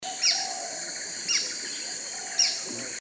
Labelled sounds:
Black-thighed Falconet (Microhierax fringillarius)
- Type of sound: flight call
- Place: Huai Mae Priang, Kaeng Krachan District, Phetchaburi, Thailand
- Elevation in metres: 600
- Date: 2019-02-02 08:00